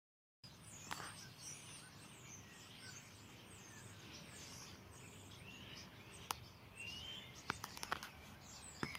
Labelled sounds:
Common Starling (Sturnus vulgaris)
- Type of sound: call
- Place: Alviano (near Stazione di Alviano), Provincia di Terni, Umbria, Italy
- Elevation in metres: 90
- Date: 2023-12-10 16:00